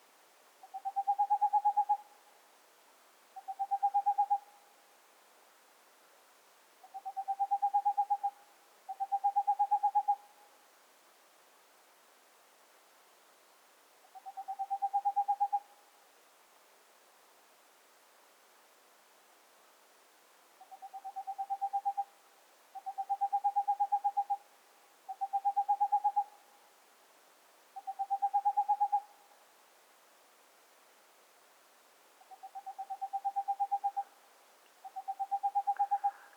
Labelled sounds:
Boreal Owl (Aegolius funereus)
- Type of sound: song
- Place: Stolowe Mts. National Park (near Kudowa-Zdrój), Kłodzko County, Lower Silesian Voivodeship, Poland
- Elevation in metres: 750
- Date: 2020-05-01 21:00